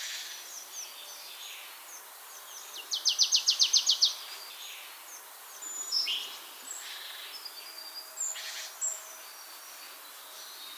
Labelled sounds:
Marsh Tit (Poecile palustris)